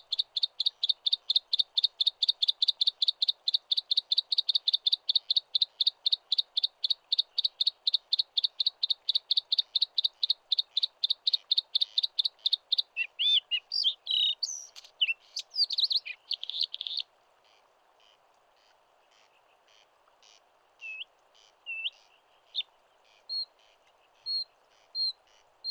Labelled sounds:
Bluethroat (Luscinia svecica)
- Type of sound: song